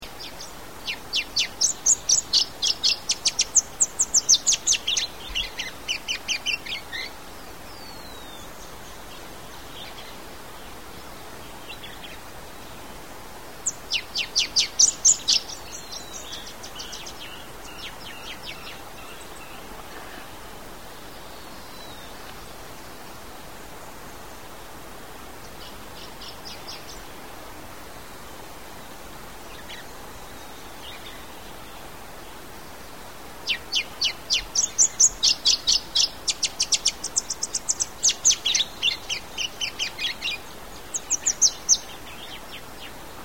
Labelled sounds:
Bright-rumped Yellow Finch (Sicalis uropigyalis)
- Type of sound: song
- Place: Canyon of Río Misicuni, Cochabamba, Bolivia
- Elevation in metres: 3900
- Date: 1996-03-14 9:00
- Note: Other birds are heard in the background